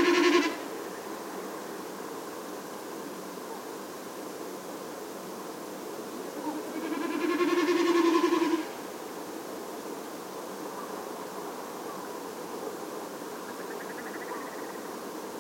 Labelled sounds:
Common Snipe (Gallinago gallinago)